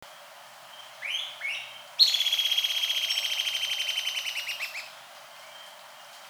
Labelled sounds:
Ceara Woodcreeper (Xiphorhynchus atlanticus)
- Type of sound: song
- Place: PE-035 (near Itapissuma), Itapissuma, Pernambuco, Brazil
- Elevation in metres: 10
- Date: 2020-10-17 14:30